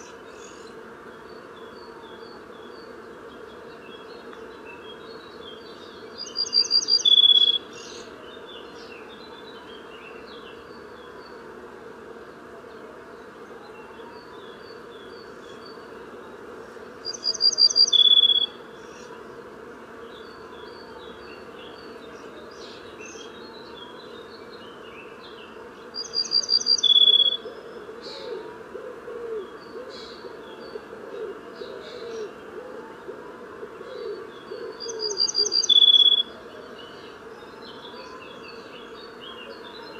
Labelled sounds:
Ortolan Bunting (Emberiza hortulana)
- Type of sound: song